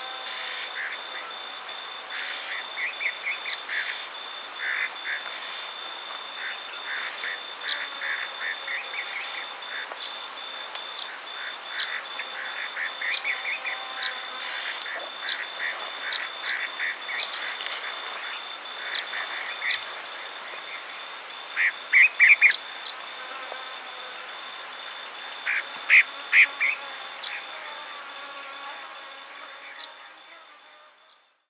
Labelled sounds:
Flavescent Bulbul (Pycnonotus flavescens)
- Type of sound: song